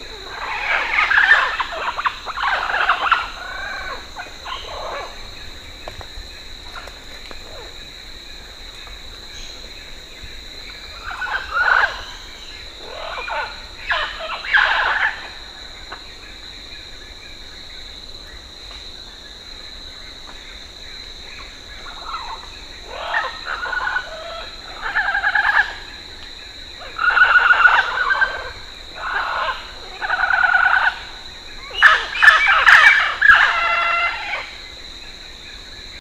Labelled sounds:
Kawall's Amazon (Amazona kawalli)
- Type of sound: call, song
- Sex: female, male
- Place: Itaituba, Para, Brazil
- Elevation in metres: 160
- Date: 2013-08-21 10:30